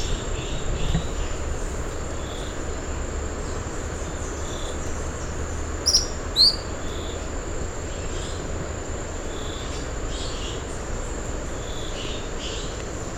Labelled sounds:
Scaly-breasted Hummingbird (Phaeochroa cuvierii)
- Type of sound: song